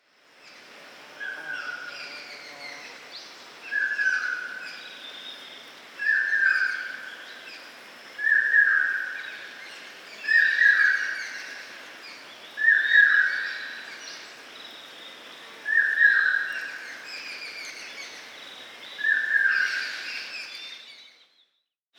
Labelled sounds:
Common Hawk-Cuckoo (Hierococcyx varius)
- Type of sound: song
- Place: Chitwan National Park, Nepal
- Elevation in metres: 200
- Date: 2012-04-03 08:30